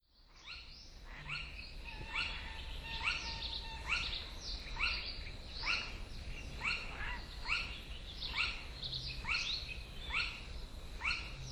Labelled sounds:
Spotted Crake (Porzana porzana)
- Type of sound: song
- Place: Gmina Krośnice (near Żeleźniki), Milicz County, Lower Silesian Voivodeship, Poland
- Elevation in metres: 120
- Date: 2012-05-02 03:07